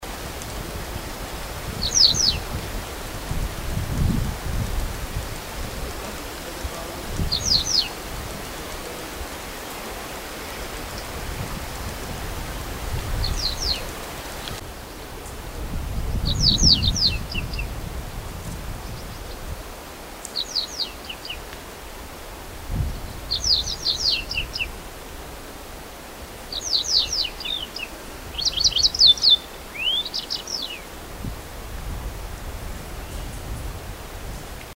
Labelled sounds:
White-browed Wagtail (Motacilla maderaspatensis)
- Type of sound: song
- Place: Dhikala Forest Rest House, Jim Corbett National Park, Uttaranchal, India
- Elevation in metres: 600
- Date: 2011-03-04
- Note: Similar sound to closely related African Pied Wagtail